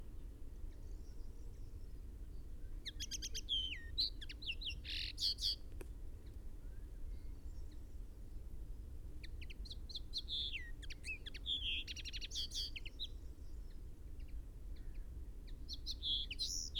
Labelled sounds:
Common Linnet (Linaria cannabina)
- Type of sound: call, flight call, song
- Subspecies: cannabina
- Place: Ryedale District, (near Helperthorpe), North Yorkshire, England, United Kingdom
- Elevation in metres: 90
- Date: 2019-04-02 07:27